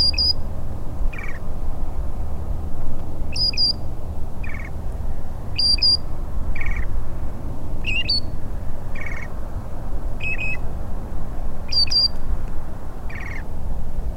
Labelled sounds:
Loggerhead Shrike (Lanius ludovicianus)
- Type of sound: song